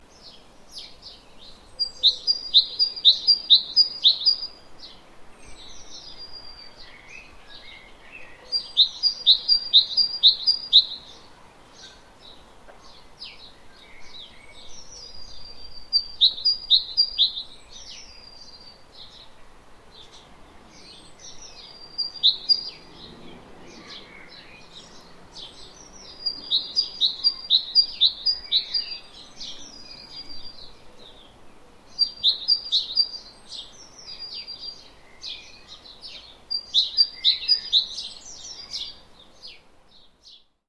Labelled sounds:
Great Tit (Parus major)
- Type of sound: song
- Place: Grand Poitiers, Vienne, Nouvelle-Aquitaine, France
- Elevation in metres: 110
- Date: 2020-03-23 17:00